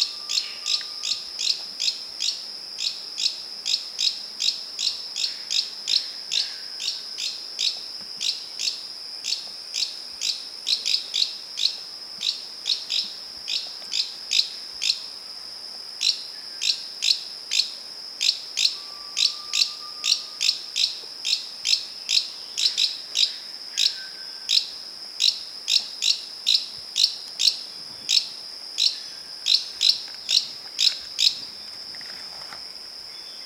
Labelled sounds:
Rufous-bellied Antwren (Isleria guttata)
- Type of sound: call